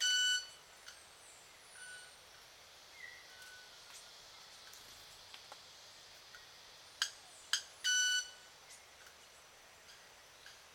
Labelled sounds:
Club-winged Manakin (Machaeropterus deliciosus)
- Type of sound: song